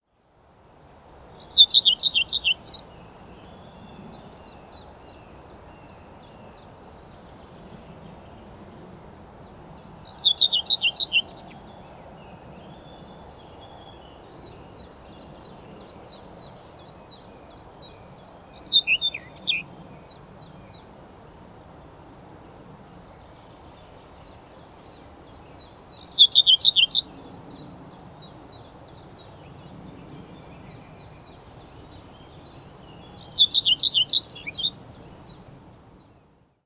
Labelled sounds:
Common Whitethroat (Curruca communis)
- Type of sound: song
- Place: Clairière des Bonniers (Forêt de Soignes), Belgium
- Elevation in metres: 80
- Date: 2012-06-02 10:00